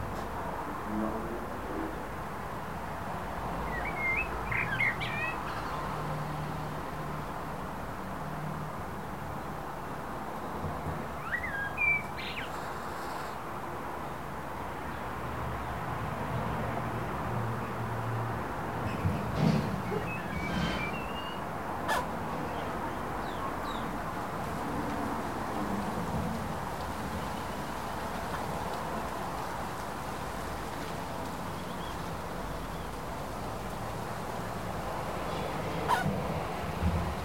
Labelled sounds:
Common Blackbird (Turdus merula)
- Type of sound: song